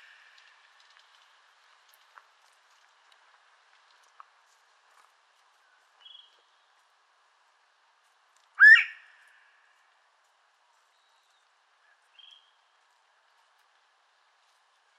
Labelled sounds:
Elegant Quail (Callipepla douglasii)
- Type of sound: song